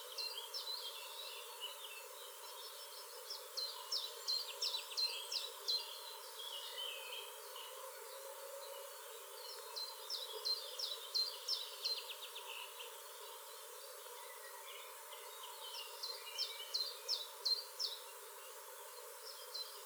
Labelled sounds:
Common Chiffchaff (Phylloscopus collybita)
- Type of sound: song